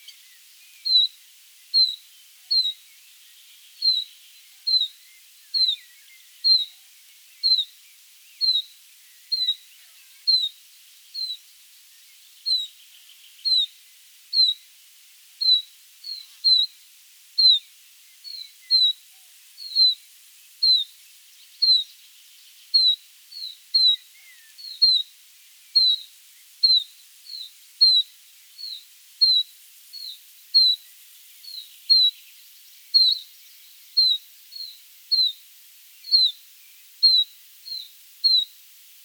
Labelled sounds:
Mountain Chiffchaff (Phylloscopus sindianus)